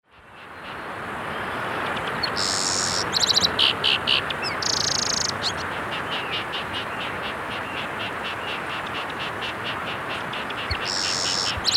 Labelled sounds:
Grass Wren (Cistothorus platensis)
- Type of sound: duet
- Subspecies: aequatorialis
- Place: Cotopaxi: Las Palmas, Ecuador
- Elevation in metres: 2300
- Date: 1996-07-24 06:40